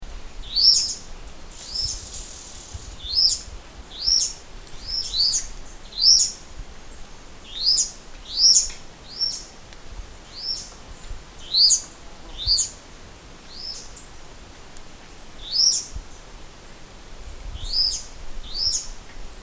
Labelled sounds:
Brown-capped Vireo (Vireo leucophrys)
- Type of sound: alarm call
- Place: Mindo, Pichincha, Ecuador
- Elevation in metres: 2050
- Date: 2020-02-09 08:00